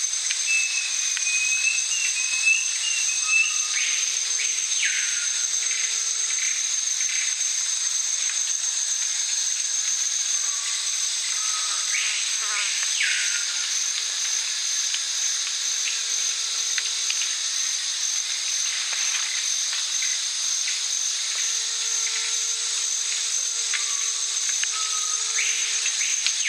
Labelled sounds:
Banded Antbird (Dichrozona cincta)
- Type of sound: song